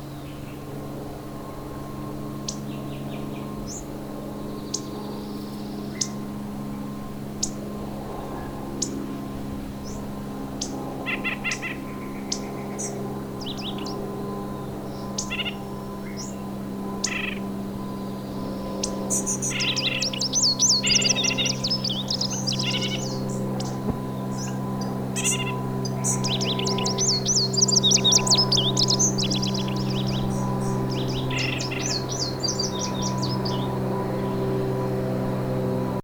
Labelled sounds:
Indigo Bunting (Passerina cyanea)